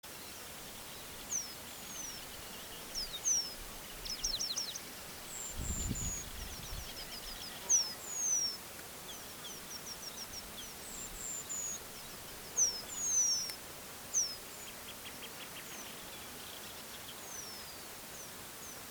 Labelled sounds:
White-crowned Penduline Tit (Remiz coronatus)
- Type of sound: song
- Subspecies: coronatus
- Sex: male
- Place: Shieli District, Kyzylorda Province, Kazakhstan
- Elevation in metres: 140
- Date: 2014-05-02 08:00